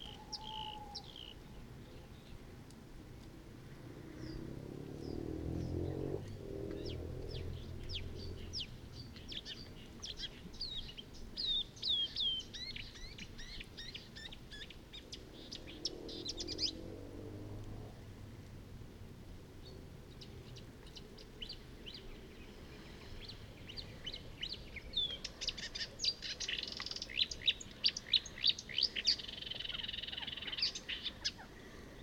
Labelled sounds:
Marsh Warbler (Acrocephalus palustris)
- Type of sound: song